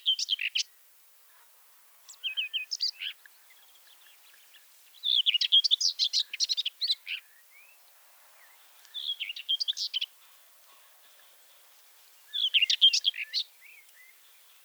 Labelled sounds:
Common Whitethroat (Curruca communis)
- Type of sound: song